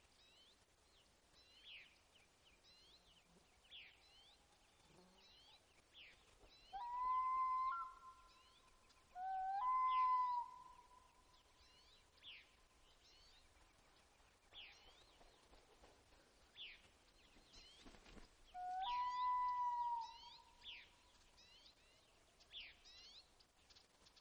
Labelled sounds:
Common Loon (Gavia immer)
- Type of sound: call